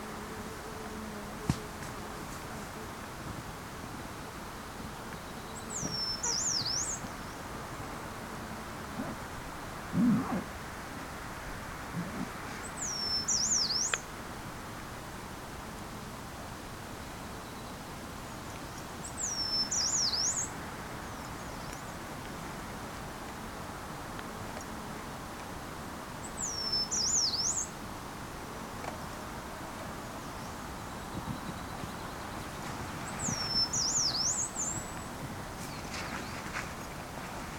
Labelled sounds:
Yellow-browed Warbler (Phylloscopus inornatus)
- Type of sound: song